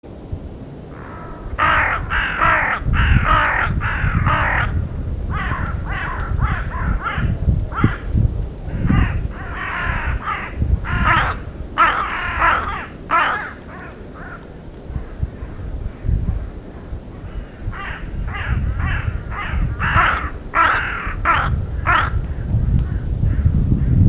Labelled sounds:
Hooded Crow (Corvus cornix)
- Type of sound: song
- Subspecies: cornix
- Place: Novocheboksarsk, gorod Novocheboksarsk, Chuvashia, Russian Federation
- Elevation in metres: 50
- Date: 2017-03-05 10:00
- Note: Spring repertoire of the song of the males